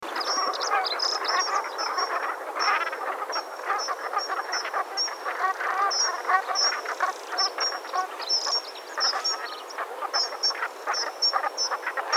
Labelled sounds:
Brant Goose (Branta bernicla)
- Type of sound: call
- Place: Le Pouliguen, Loire-Atlantique, Pays de la Loire, France
- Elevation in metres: 0
- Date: 2012-02-19 09:30
- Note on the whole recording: 70-80 birds in flight, first, far away, and after, 0:29, just above me. Nagra ARES MII, ME 66